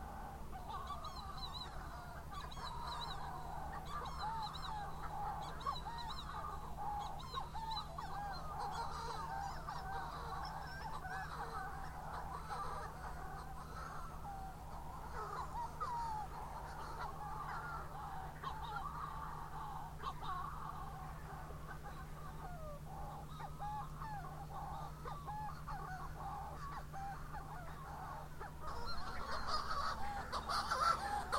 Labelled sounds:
Manx Shearwater (Puffinus puffinus)
- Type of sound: call